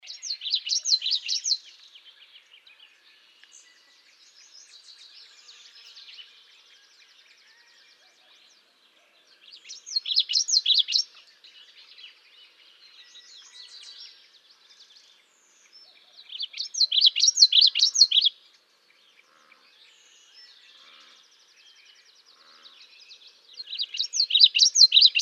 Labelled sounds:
Common Yellowthroat (Geothlypis trichas)
- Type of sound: song
- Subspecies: chryseola
- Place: San Bernardino National Wildlife Refuge, Cochise County, Arizona, United States
- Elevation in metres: 1100
- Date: 2015-04-30 07:19
- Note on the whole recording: mostly singing down inside a bed of Scirpus